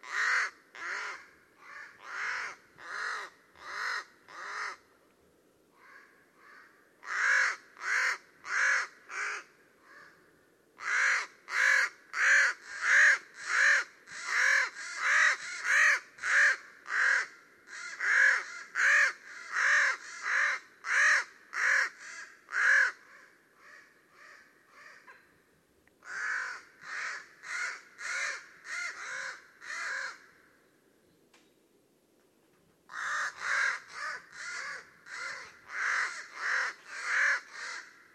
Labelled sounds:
Hispaniolan Palm Crow (Corvus palmarum)
- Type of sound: call